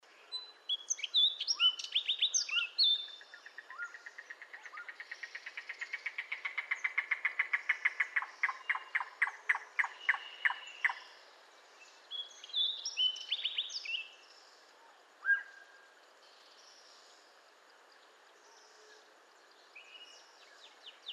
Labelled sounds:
Yellow-billed Cuckoo (Coccyzus americanus)
- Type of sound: call
- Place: Arroyo Mentidero y Rio Cuchujaqui, Sonora, Mexico
- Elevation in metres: 200
- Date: 2018-07-24 09:12